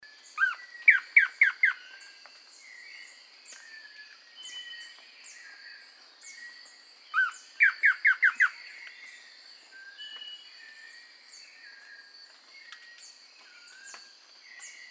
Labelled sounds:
Blackish Antbird (Cercomacroides nigrescens)
- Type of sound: song
- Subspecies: aequatorialis
- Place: Quebrada Mishquiyacu, Moyobamba, San Martin, Peru
- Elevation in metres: 1050
- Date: 2009-12-22 07:00